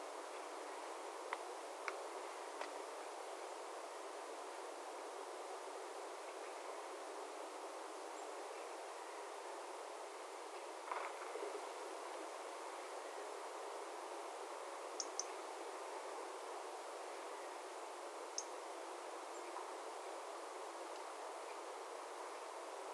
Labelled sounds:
Eurasian Jay (Garrulus glandarius)
- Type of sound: alarm call